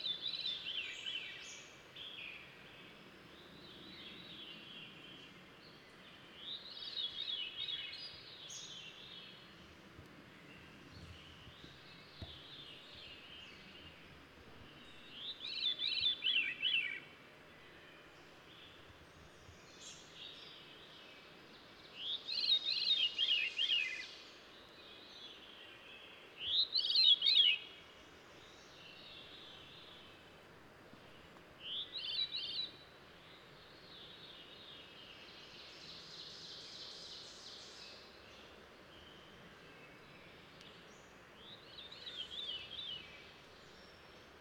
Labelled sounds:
Veery (Catharus fuscescens)
- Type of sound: song